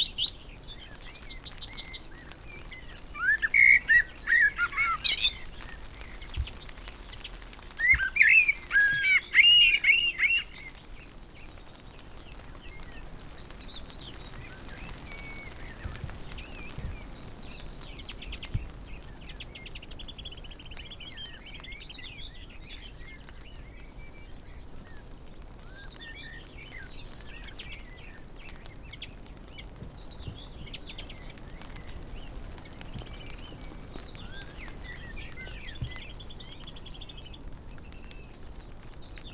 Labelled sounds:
Common Blackbird (Turdus merula)
- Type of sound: song